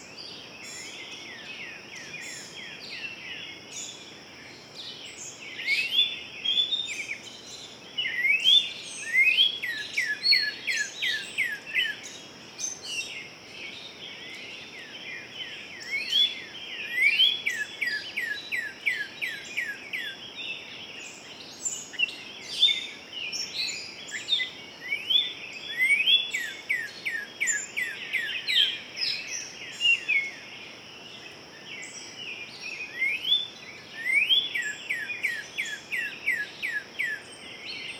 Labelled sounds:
Northern Cardinal (Cardinalis cardinalis)
- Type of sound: song